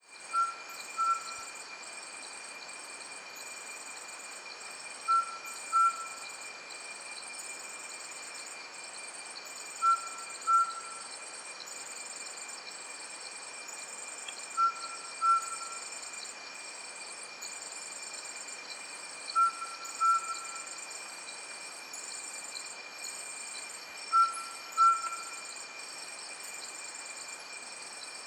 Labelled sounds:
Mountain Scops Owl (Otus spilocephalus)
- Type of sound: song
- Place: Na Hin (forest road east of village), Khammouane, Laos
- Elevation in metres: 440
- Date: 2020-07-31 21:00
- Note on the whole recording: Not certain about ssp. in this location